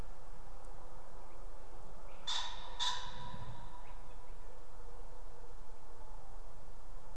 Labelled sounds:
Common Pheasant (Phasianus colchicus)
- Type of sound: song
- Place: Gmina Jeziorzany (near Blizocin), Lubartów County, Lublin Voivodeship, Poland
- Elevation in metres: 130
- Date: 2022-04-23 04:10